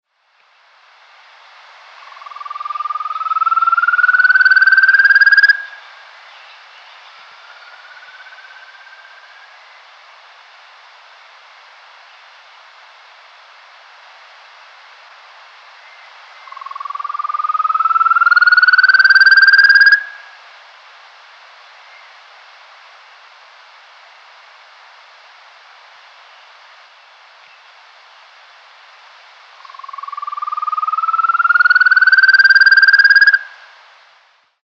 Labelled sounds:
Rufous-tailed Antthrush (Chamaeza ruficauda)
- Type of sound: song
- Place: Reserva Yaguarundi, Misiones, Argentina
- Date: 2004-05-15